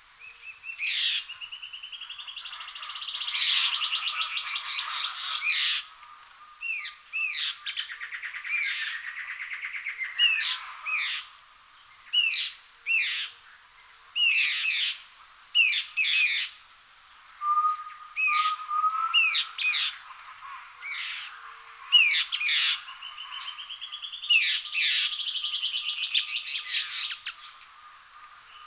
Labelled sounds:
Band-tailed Antbird (Hypocnemoides maculicauda)